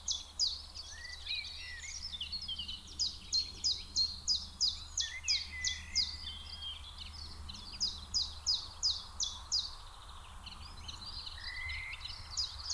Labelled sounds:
Common Chiffchaff (Phylloscopus collybita)
- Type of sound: song